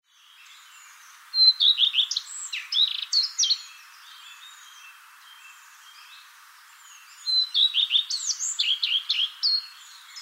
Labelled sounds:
Common Redstart (Phoenicurus phoenicurus)
- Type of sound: song
- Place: Oude Rijs, Meijendel, Wassenaar, ZH, Netherlands
- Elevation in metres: 4
- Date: 2013-05-27 07:35
- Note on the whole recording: [52.116, 4.339]